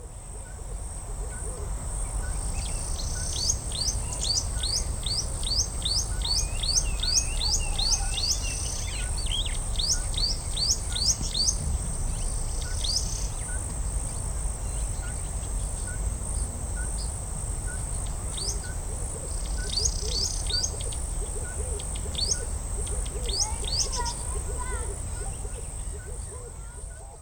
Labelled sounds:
Tawny-flanked Prinia (Prinia subflava)
- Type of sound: song
- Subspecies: melanorhyncha
- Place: Botanical Gardens Entebbe, Wakisso District, Uganda
- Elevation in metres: 1100
- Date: 2013-06-07 17:15